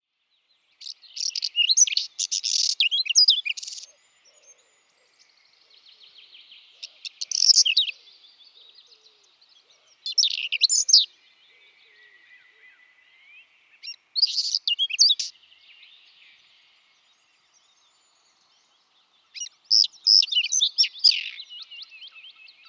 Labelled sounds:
Whinchat (Saxicola rubetra)
- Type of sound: song
- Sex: male
- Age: adult
- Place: Korvbo, Falun Municipality, Dalarnas län, Sweden
- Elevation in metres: 140
- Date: 2020-05-24 20:00